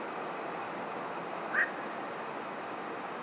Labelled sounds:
Black-crowned Night Heron (Nycticorax nycticorax)
- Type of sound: call, flight call, nocturnal flight call
- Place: Montpellier, Hérault, Occitanie, France
- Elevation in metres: 30
- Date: 2020-04-07 23:10